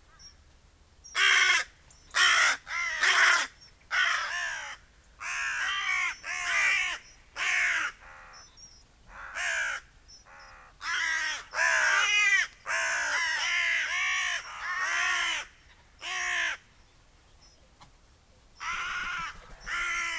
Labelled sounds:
Carrion Crow (Corvus corone)